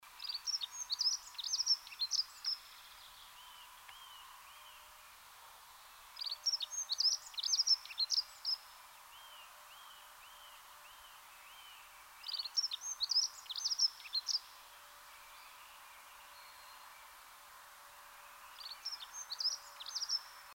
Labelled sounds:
Dunnock (Prunella modularis)
- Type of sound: song
- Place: Mammendorf, Oberbayern, Bayern, Germany
- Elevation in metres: 550
- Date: 2017-03-16 09:30